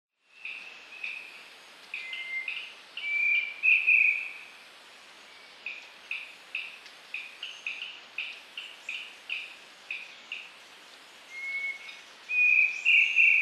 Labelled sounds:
Brush Cuckoo (Cacomantis variolosus)
- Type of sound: song
- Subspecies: addendus
- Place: Aiope headwaters, Kunua District, Autonomous Region of Bougainville, Papua New Guinea
- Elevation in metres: 1440
- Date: 2019-10-31 11:10